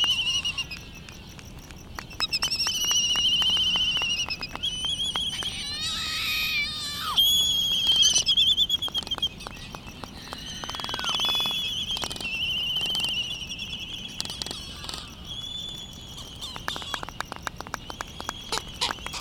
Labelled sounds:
Laysan Albatross (Phoebastria immutabilis)